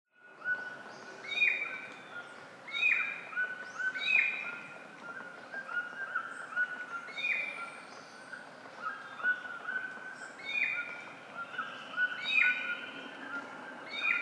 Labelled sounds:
Hauxwell's Thrush (Turdus hauxwelli)
- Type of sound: call
- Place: Sinop, Mato Grosso, Brazil
- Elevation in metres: 380
- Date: 2016-08-01 07:00